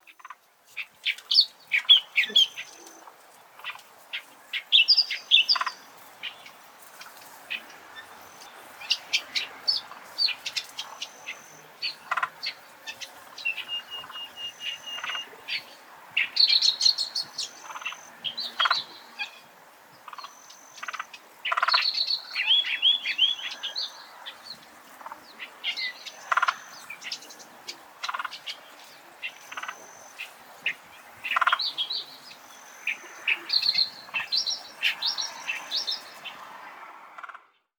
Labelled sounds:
Australian Reed Warbler (Acrocephalus australis)
- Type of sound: song
- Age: adult
- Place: Port Adelaide, City of Port Adelaide Enfield, South Australia, Australia
- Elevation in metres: 0
- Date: 2022-10-03 17:30
- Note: Song of an individual bird fairly close to the recorder. The location is situated in a depression with a tall building flanking on the western edge of the pond. The sounds seem to echo in this depression presumably due to the large factory warehouse being so close. This small pond although suitably vegetated , serves as a stormwater retention basin in a semi industrial zone . The water body is unfortunately littered with plastics and rubbish. The call that is heard at 13 seconds and fades out at around 15 seconds is that of a little grassbird. The frogs calling in this clip belong to Limnodynastes tasmaniensis- Spotted Marsh Frog. Edits : High pass filter 400khz to 12db. Normalization -3db